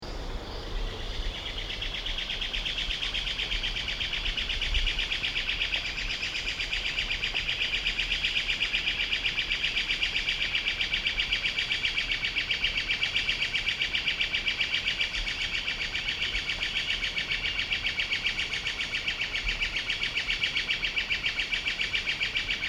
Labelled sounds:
Tawny-winged Woodcreeper (Dendrocincla anabatina)
- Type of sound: song
- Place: Esquinas Lodge, Costa Rica
- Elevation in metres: 50
- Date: 2001-10-22 08:00